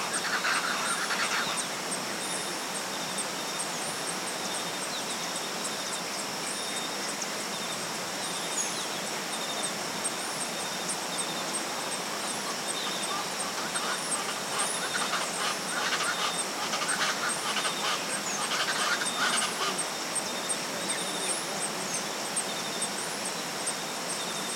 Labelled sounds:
Speckled Chachalaca (Ortalis guttata)
- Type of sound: song